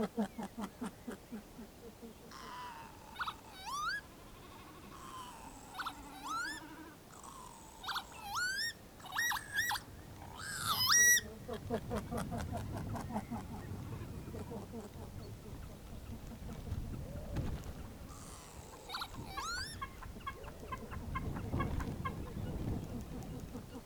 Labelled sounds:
Northern Lapwing (Vanellus vanellus)
- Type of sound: flight call